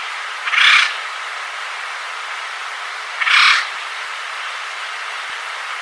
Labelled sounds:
Acorn Woodpecker (Melanerpes formicivorus)
- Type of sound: call
- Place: Turkey Canyon (Forest Rd. 487), Sitgreaves National Forest, Navajo County, Arizona, United States
- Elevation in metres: 2200
- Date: 2015-09-04 09:30